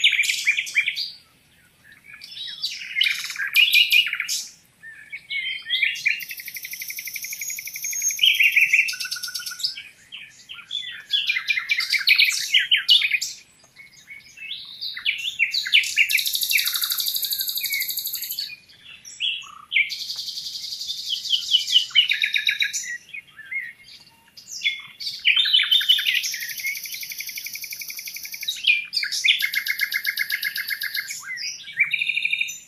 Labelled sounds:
Common Nightingale (Luscinia megarhynchos)
- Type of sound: song